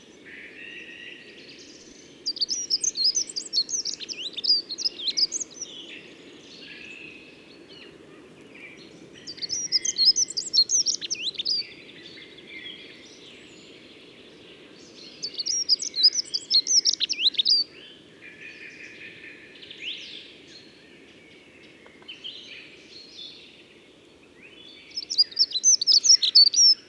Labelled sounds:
Dunnock (Prunella modularis)
- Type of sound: song